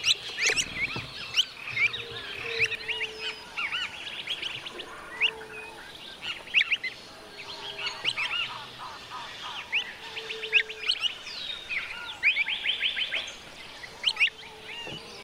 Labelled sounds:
Nutting's Flycatcher (Myiarchus nuttingi)